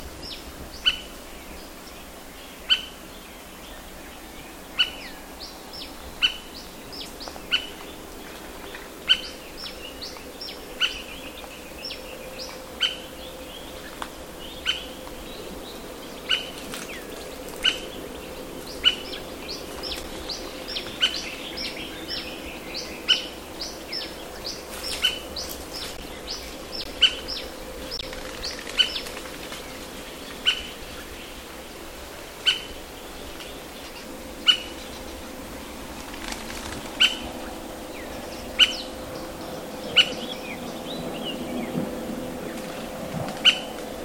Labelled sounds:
Laced Woodpecker (Picus vittatus)
- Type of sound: call
- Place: Kuala Selangor, Selangor, Malaysia
- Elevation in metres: 20
- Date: 2014-07-23 07:30